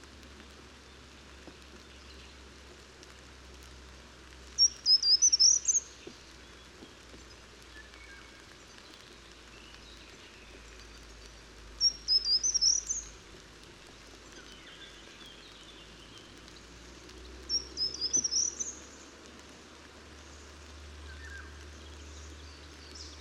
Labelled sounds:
Short-toed Treecreeper (Certhia brachydactyla)
- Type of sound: song